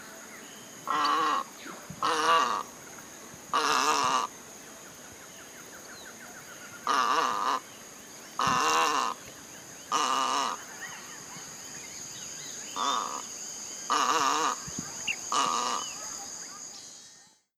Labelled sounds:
Great Egret (Ardea alba)
- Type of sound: flight call
- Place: Reserva Natural Palmarí, Rio Javarí, AM, Brazil
- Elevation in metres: 80
- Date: 2018-08-17 17:00